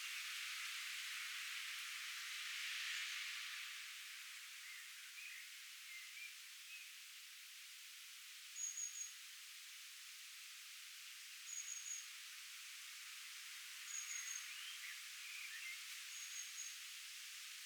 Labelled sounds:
Long-tailed Tit (Aegithalos caudatus)
- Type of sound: call